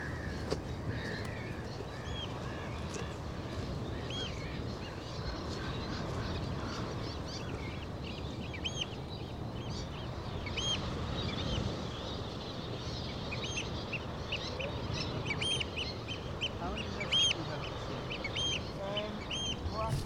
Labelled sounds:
Eurasian Oystercatcher (Haematopus ostralegus)
- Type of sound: alarm call, flight call
- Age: adult
- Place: Ireland, Wicklow, County Wicklow
- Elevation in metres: 0
- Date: 2020-07-12 08:00
- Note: a few birds at coastal nesting site, some surf noise, ls100, dodotronic